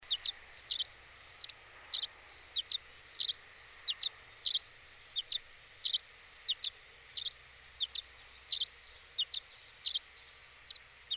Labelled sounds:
Tree Swallow (Tachycineta bicolor)
- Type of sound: dawn song
- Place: Upper Dublin (near Fort Washington), Montgomery County, Pennsylvania, United States
- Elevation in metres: 60
- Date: 2014-05-10 04:30